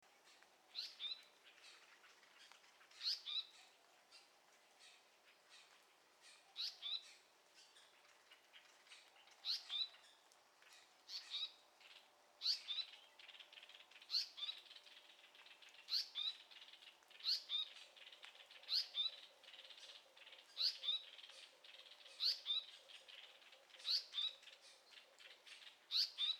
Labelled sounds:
Amur Paradise Flycatcher (Terpsiphone incei)
- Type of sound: alarm call
- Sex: female
- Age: adult
- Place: Shanghai Nanhui, China
- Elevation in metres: 0
- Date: 2021-06-19 05:38